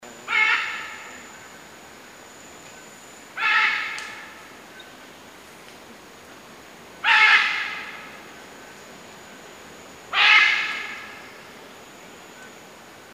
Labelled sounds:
Red-and-green Macaw (Ara chloropterus)
- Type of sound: song
- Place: Almeirim/Pará, Brazil
- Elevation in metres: 80
- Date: 2011-07-26 15:30